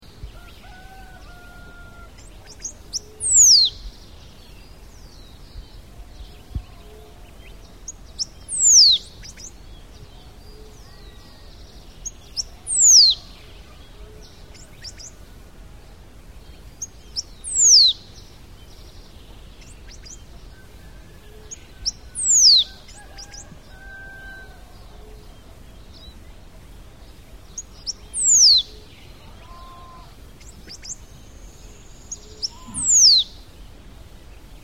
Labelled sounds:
Pampa Finch (Embernagra platensis)
- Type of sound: song
- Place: Along road down to the Río Khatu; near Inquisivi, La Paz, Bolivia
- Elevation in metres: 2050
- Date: 1993-12-27 6:30
- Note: It seems as if there is also a bird singing in the background